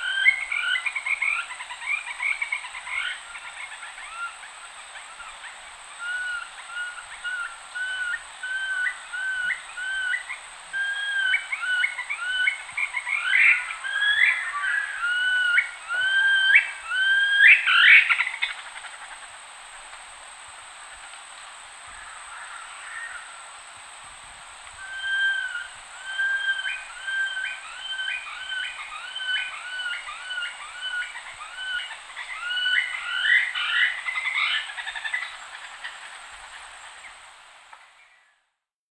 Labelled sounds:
Long-billed Woodcreeper (Nasica longirostris)
- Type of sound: song